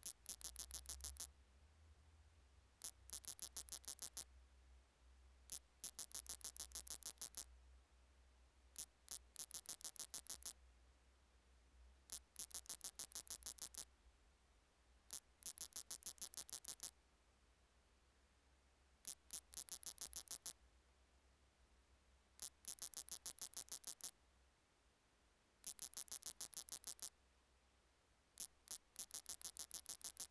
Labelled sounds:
Aegean Bright Bush-cricket (Poecilimon aegaeus)
- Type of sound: calling song